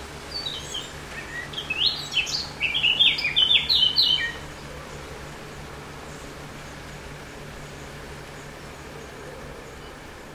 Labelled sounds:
Eurasian Blackcap (Sylvia atricapilla)
- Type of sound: song